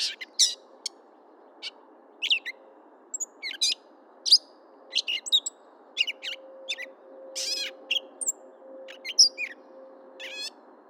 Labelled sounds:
Grey Catbird (Dumetella carolinensis)